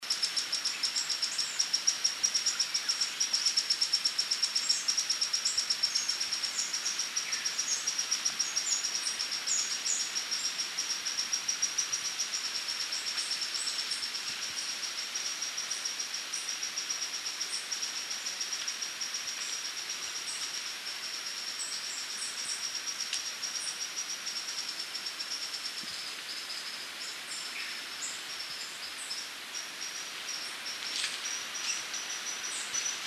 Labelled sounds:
Long-tailed Woodnymph (Thalurania watertonii)
- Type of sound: song
- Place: Serra do Quengo, Usina Frei Caneca, Jaqueira, Pernambuco, Brazil
- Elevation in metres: 710
- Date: 2003-09-29 11:45